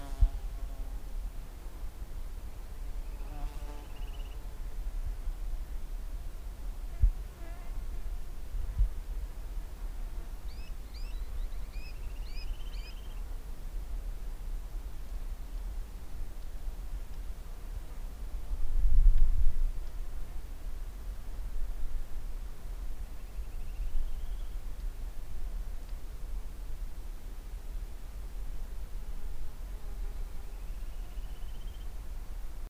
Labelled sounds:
White-chinned Thistletail (Asthenes fuliginosa)
- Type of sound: song